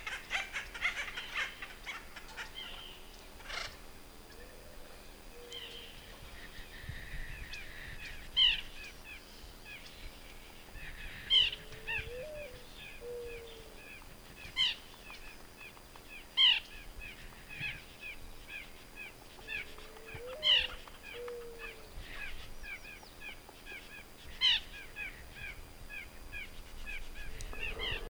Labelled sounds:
White-breasted Nuthatch (Sitta carolinensis)
- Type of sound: call